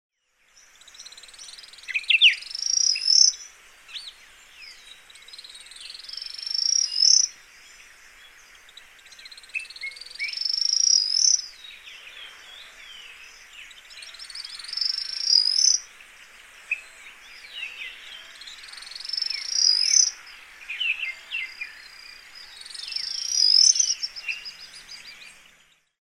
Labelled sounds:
Slender-billed Inezia (Inezia tenuirostris)
- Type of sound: song
- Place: Posada Puente de Piedra, Falcon, Venezuela
- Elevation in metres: 0
- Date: 1997-07-05 06:00
- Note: ID certainty 100%. (Archiv. tape 60 side A track 34 seq. A)